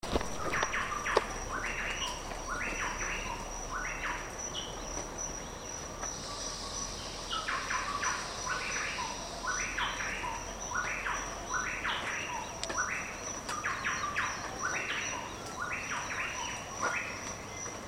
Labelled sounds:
Chowchilla (Orthonyx spaldingii)
- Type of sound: call
- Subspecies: spaldingii
- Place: Cassowary House, Kuranda, Queensland, Australia
- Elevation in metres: 350
- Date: 2010-01-28 16:00
- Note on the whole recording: Great local variation in these calls, birds here at Kuranda have quite different dialect to Mt. Lewis birds and Atherton tablelands birdss